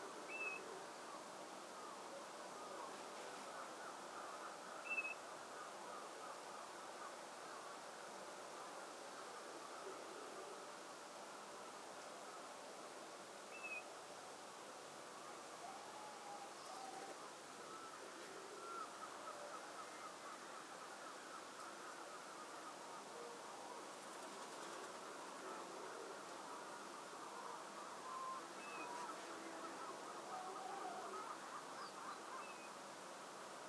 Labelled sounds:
European Golden Plover (Pluvialis apricaria)